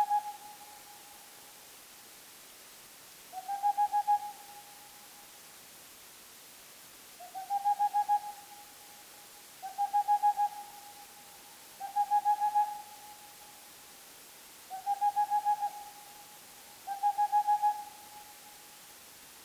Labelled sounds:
Boreal Owl (Aegolius funereus)
- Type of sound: song